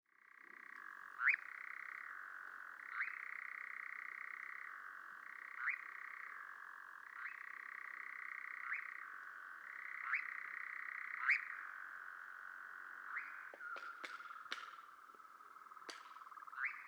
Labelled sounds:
European Nightjar (Caprimulgus europaeus)
- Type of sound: alarm call, call, song, wingbeats
- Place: Mohemmet, Skallhult, Brevik Västergötland, Sweden
- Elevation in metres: 200
- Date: 2017-07-10 22:42